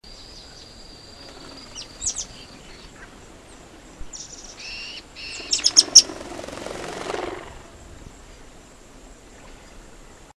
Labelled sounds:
Speckled Mousebird (Colius striatus)
- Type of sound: call
- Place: Mida Creek, Kenya
- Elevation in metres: 0
- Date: 2020-02-22 10:40